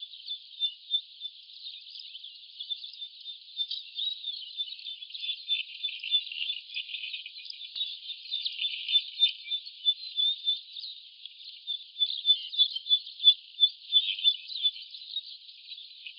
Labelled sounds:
Desert Cisticola (Cisticola aridulus)
- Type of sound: song
- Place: Bariadi, Shinyanga Region, Tanzania
- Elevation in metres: 1600
- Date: 2018-06-11 10:30